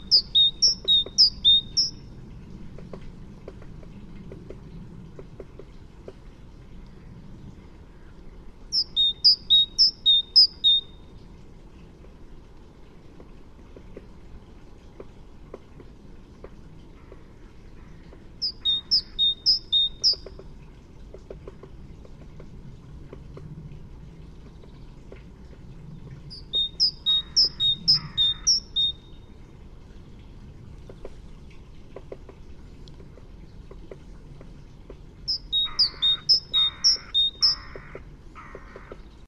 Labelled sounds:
Great Tit (Parus major)
- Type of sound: song